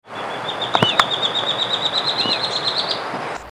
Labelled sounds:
Rufous Gnateater (Conopophaga lineata)
- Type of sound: song
- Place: Ubatuba, SP. Fazenda Angelim, Brazil
- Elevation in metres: 75
- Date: 2006-07-02 09:00
- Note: This is a faster song, compared to the songs of the birds of Itatiaia NP (Rio de Janeiro)